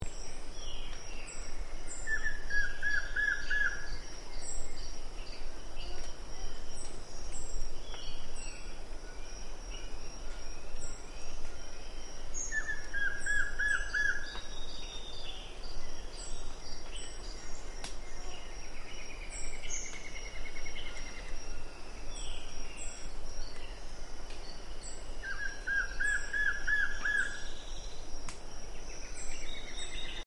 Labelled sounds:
Collared Trogon (Trogon collaris)
- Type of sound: song
- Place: Manu Learning Center, Madre de Dios, Peru
- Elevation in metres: 500
- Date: 2011-07-10 06:11
- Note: A few strophes of natural song. Habitat is advanced secondary forest